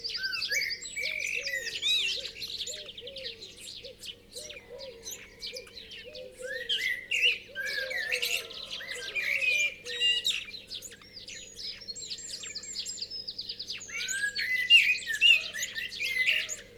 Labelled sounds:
Common Blackbird (Turdus merula)
- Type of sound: song
- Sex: male
- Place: Ryedale District (near Helperthorpe), North Yorkshire, England, United Kingdom
- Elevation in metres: 80
- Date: 2013-06-04 04:30
- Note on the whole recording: Blackbird soundscape ... not filtered ... open lavalier mics on the end of a fishing landing net pole ... background noise ... and chickens